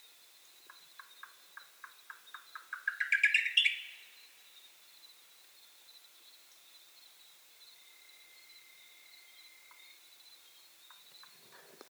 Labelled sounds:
Buff-collared Nightjar (Antrostomus ridgwayi)
- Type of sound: song